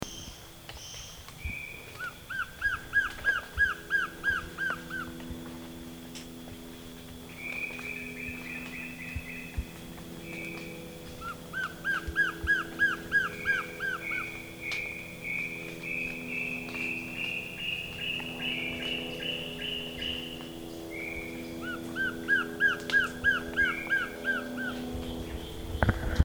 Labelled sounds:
White-bearded Antshrike (Biatas nigropectus)
- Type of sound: song
- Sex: male
- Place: Sao Jose dos Campos, state of Sao Paulo, Brazil
- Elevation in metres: 700
- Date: 2022-06-19 07:00